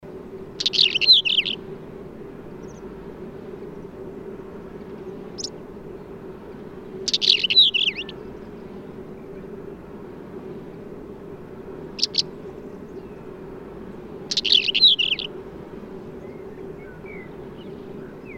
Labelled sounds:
Western Black-eared Wheatear (Oenanthe hispanica)
- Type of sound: song
- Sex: male
- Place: Bellaguarda, Les Solanes, Les Garrigues, Catalunya, Spain
- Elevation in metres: 650
- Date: 2014-04-19 07:32
- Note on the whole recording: Perched on a bush. In background noise from windmills